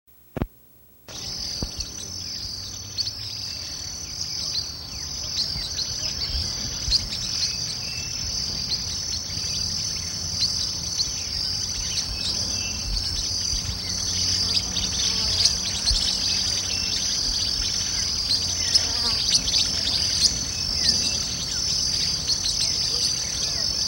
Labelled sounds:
Cobalt-rumped Parrotlet (Forpus xanthopterygius)
- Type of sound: call
- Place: PMB land SW of Itubare, Bahia, Brazil
- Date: 2001-07-21 7:31